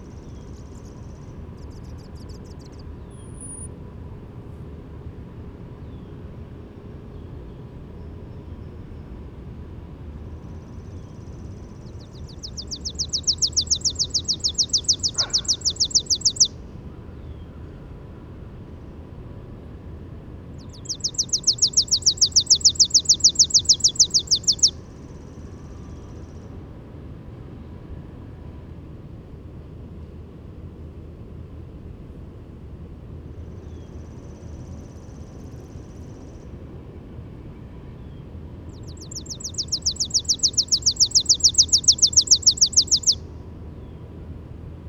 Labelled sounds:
Chipping Sparrow (Spizella passerina)